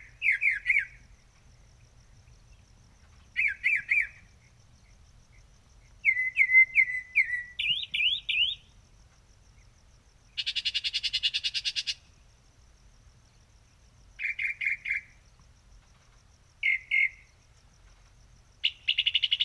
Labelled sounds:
Northern Mockingbird (Mimus polyglottos)
- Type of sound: song